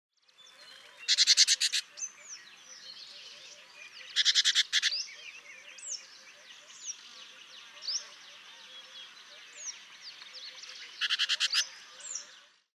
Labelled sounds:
Cinereous Tit (Parus cinereus)